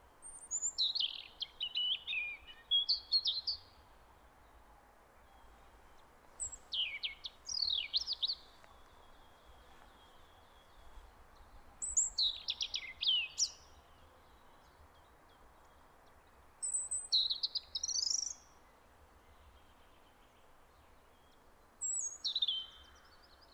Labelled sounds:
European Robin (Erithacus rubecula)
- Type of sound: call